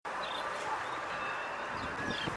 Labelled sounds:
Curlew Sandpiper (Calidris ferruginea)
- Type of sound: call
- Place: Paul de Lagos, Lagos, Faro, Portugal
- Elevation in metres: 30
- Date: 2019-08-27 18:49